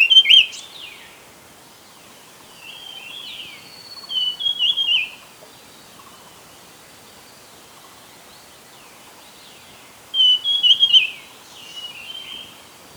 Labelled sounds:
Dusky Fulvetta (Schoeniparus brunneus)
- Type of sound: song